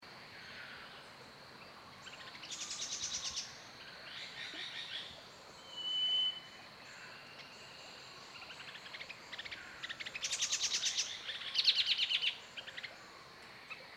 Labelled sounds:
Tawny-crowned Greenlet (Tunchiornis ochraceiceps)
- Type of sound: call, song
- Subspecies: rubrifrons
- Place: Parauapebas, State of Pará, Brazil
- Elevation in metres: 200
- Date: 2019-09-25 06:30